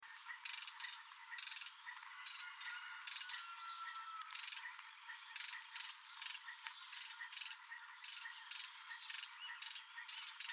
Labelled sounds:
Banded Wren (Thryophilus pleurostictus)
- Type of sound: alarm call
- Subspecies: nisorius
- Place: Rancho Tierra Colorada, Mexico
- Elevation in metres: 800
- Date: 2021-09-21 07:30